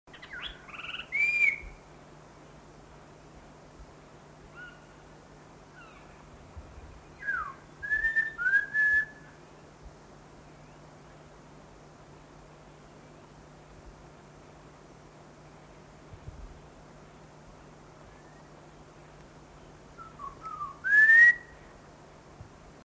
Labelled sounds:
Greater Ground Robin (Amalocichla sclateriana)
- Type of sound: call, song
- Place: Lake Habbema trek, Snow Mountains, Papua, Indonesia
- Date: 2002-06-24 08:20